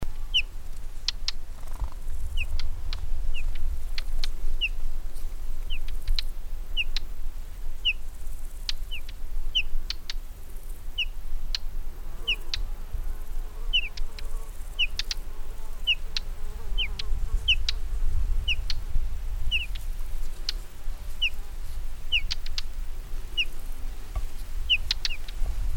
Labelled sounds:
Whinchat (Saxicola rubetra)
- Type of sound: alarm call
- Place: Ławki Swamp, Biebrza National Park, Podlaskie Voivodeship, Poland
- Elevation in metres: 100
- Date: 2014-07-16 11:00
- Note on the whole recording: habitat: fen (Biebrza Marshes) behaviour: pair of birds was alarmed by my presence